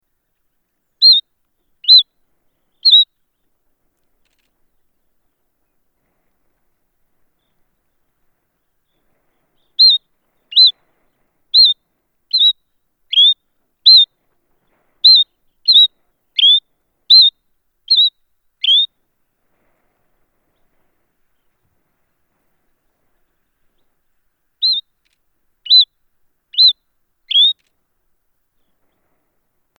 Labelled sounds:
White-bridled Finch (Melanodera melanodera)
- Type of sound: song
- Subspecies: princetoniana
- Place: Pali Aike entrance road, XII Region, Chile
- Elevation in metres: 150
- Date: 2011-10-27 09:00
- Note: natural vocalization; song from a bird sitting on a short tuft of grass